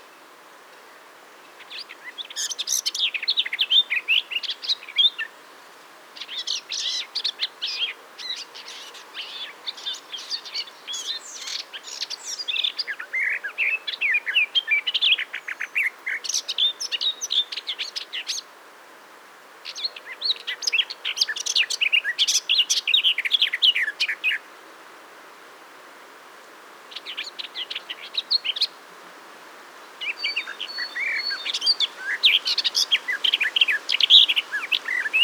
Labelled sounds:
Garden Warbler (Sylvia borin)
- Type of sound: song